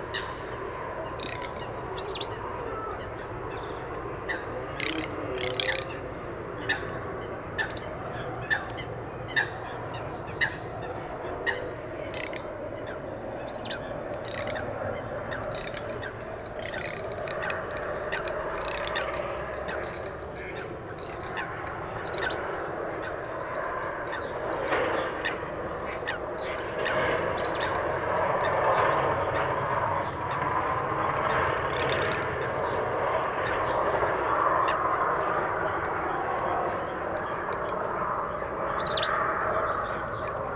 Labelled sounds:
Garganey (Spatula querquedula)
- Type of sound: song